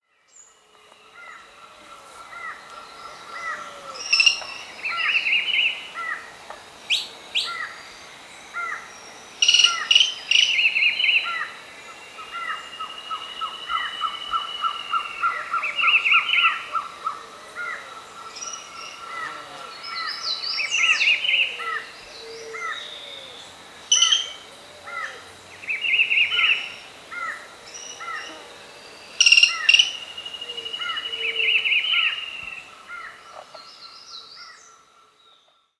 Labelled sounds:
Drab-breasted Bamboo Tyrant (Hemitriccus diops)
- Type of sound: call, song
- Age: adult
- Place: Libertador General San Martín Department, Misiones, Misiones Province, Argentina
- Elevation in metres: 170
- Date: 2020-09-16 07:30